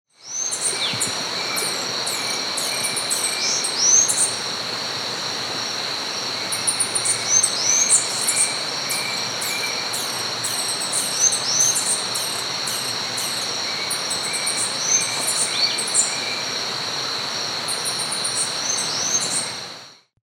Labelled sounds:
Copper-rumped Hummingbird (Saucerottia tobaci)
- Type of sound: flight call, song
- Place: Asa Wright Nature Centre, Trinidad & Tobago
- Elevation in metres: 280
- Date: 2019-02-19 07:30